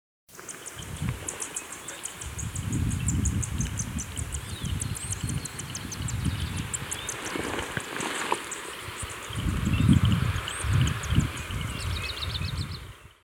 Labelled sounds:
Great Sapphirewing (Pterophanes cyanopterus)
- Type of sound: call, chase calls
- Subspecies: peruvianus
- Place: Morona-Santiago: Páramo de Matanga, Ecuador
- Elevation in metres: 3300
- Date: 1992-11-16 6:15